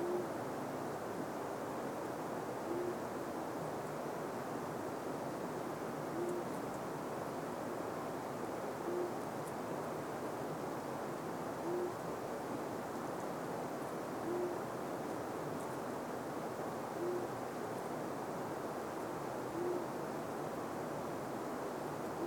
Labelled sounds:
Long-eared Owl (Asio otus)
- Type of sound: song